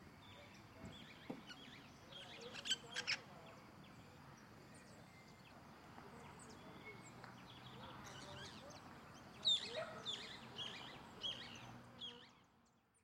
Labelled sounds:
Scaly-headed Parrot (Pionus maximiliani)
- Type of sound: call, flight call
- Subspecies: melanoblepharus
- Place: PN Iguacu, Parana state, Brazil
- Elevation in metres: 220
- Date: 2017-10-29 17:00